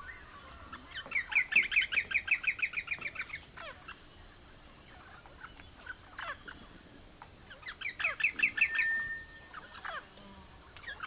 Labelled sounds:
Dusky Antbird (Cercomacroides tyrannina)